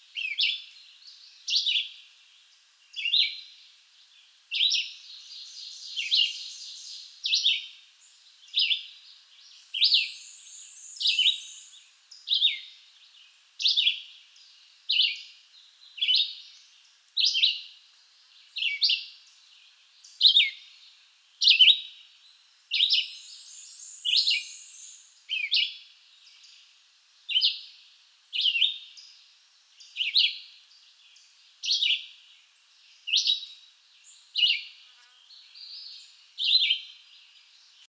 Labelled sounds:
Red-eyed Vireo (Vireo olivaceus)
- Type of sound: song